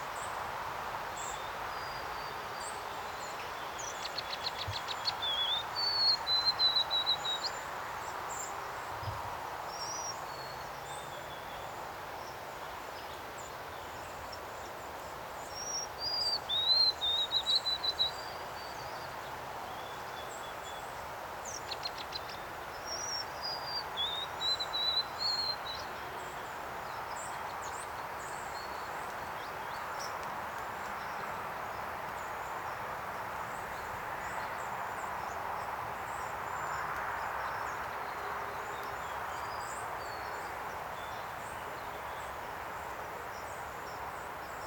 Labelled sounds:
White-throated Sparrow (Zonotrichia albicollis)